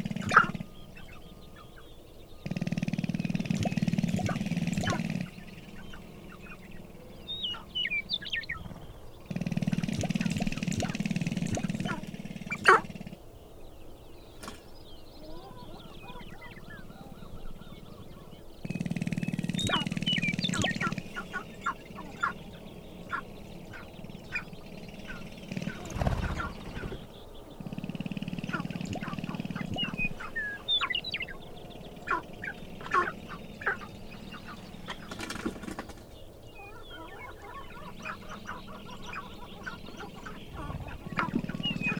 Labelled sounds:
Sharp-tailed Grouse (Tympanuchus phasianellus)